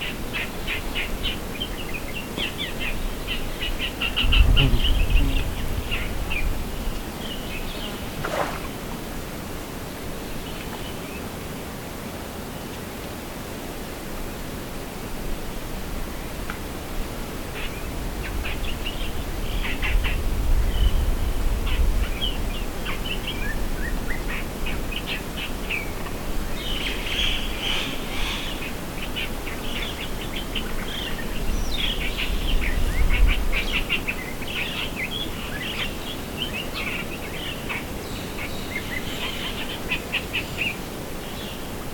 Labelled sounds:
Cook Reed Warbler (Acrocephalus kerearako)
- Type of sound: song